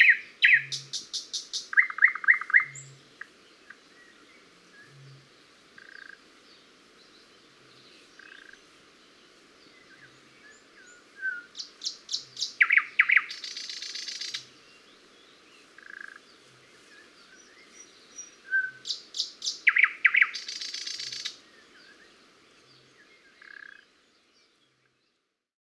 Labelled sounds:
Thrush Nightingale (Luscinia luscinia)
- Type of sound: song